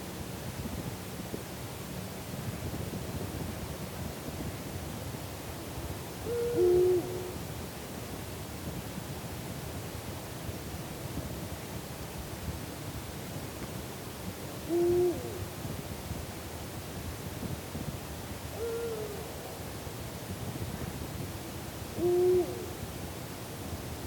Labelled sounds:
Eurasian Eagle-Owl (Bubo bubo)
- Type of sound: song